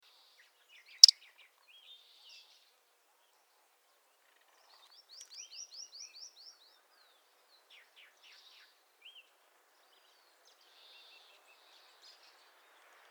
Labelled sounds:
Cinereous Finch (Piezorina cinerea)
- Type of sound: call
- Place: Rafan, Lambayeque, Peru
- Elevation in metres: 20
- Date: 2010-01-17 10:00